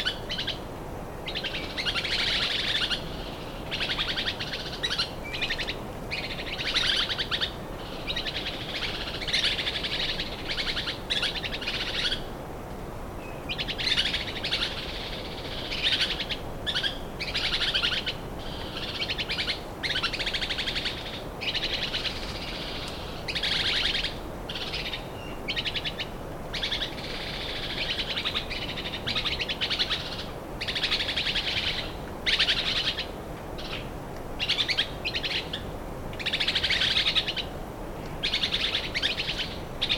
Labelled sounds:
Western Fire-eye (Pyriglena maura)